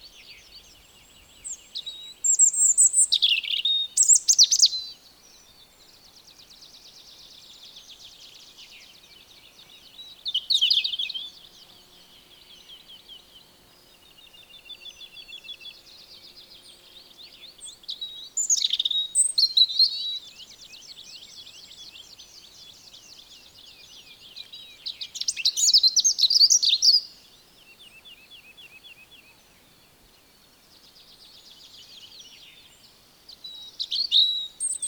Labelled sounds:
European Robin (Erithacus rubecula)
- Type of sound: song